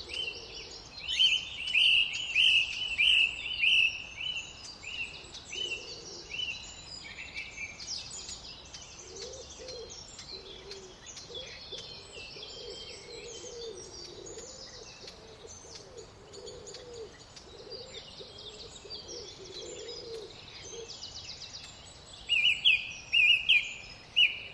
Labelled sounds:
Song Thrush (Turdus philomelos)
- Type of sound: song